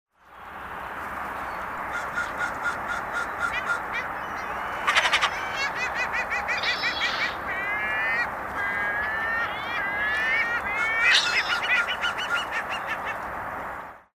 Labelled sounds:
Heermann's Gull (Larus heermanni)
- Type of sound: flight call
- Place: J Street Marina, Chula Vista, San Diego Co, California, United States
- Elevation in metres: 0
- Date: 2017-01-05 09:00
- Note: they took flight with California Gulls, not sure which made the call at 0:04.7